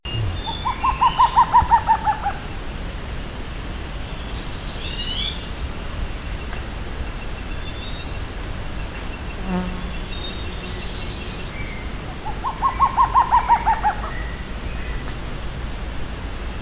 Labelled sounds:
Lattice-tailed Trogon (Trogon clathratus)
- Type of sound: song
- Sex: male
- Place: Fortuna Forest Reserve, Chiriquí, Panama
- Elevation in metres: 1000
- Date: 2017-05-01 07:21
- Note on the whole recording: Judging from the splotchy plumage on his breast, this was a young male. He came in quickly to playback